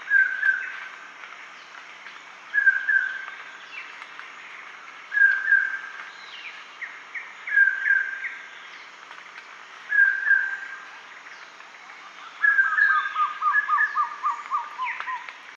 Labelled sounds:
Moustached Hawk-Cuckoo (Hierococcyx vagans)
- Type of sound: song